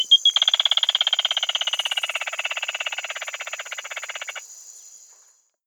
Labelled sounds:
Grey-breasted Crake (Laterallus exilis)
- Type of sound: song
- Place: Reserva Natural Palmarí, Rio Javarí, AM, Brazil
- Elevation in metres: 80
- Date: 2018-09-24 18:00